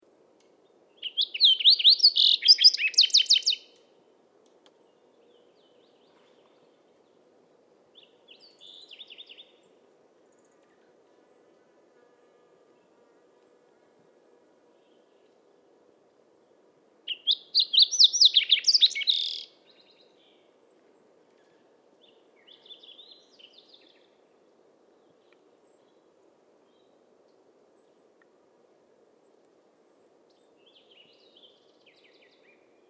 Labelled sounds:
Thick-billed Fox Sparrow (Passerella megarhyncha)
- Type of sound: song
- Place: Pollock Pines, El Dorado County, California, United States
- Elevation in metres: 1700
- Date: 2015-03-13 07:08
- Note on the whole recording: All Fox Sparrows tend to arrived early on the breeding grounds (even with snow still on the ground) but I was still surprised to find this bird singing so vigorously so early in the season (no snow here in March this, very dry, year)